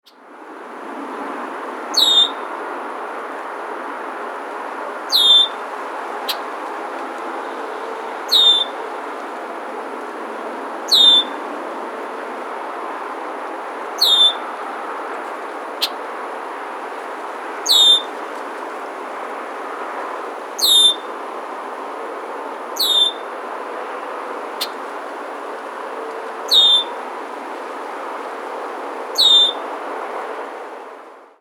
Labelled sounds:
Red-winged Blackbird (Agelaius phoeniceus)
- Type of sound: call
- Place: Houston, Harris County, Texas, United States
- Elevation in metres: 20
- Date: 2018-07-19 10:59
- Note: 250 Hz high pass applied, recorded with Sennheiser ME66, iPhone 7 and Voice Recorder Pro software. Not normalized. busy highway about 1/4 mile away